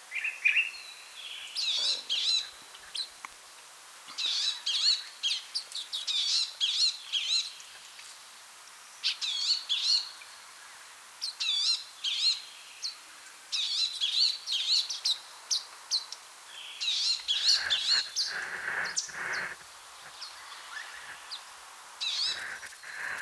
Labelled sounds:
Palestine Sunbird (Cinnyris osea)